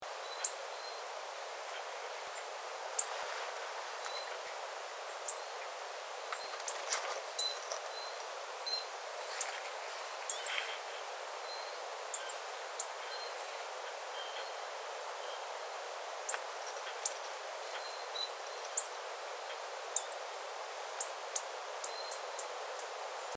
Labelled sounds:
Black-headed Tanager (Stilpnia cyanoptera)
- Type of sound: call
- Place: Cerro Roraima, Bolivar, Venezuela
- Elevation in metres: 2300
- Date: 2008-07-06 08:55
- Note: calls from a female